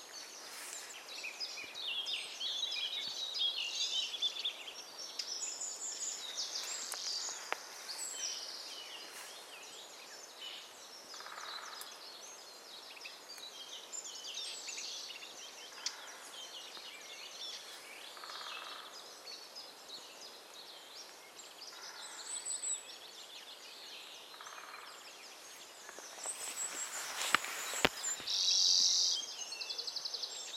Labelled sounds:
Lesser Redpoll (Acanthis cabaret)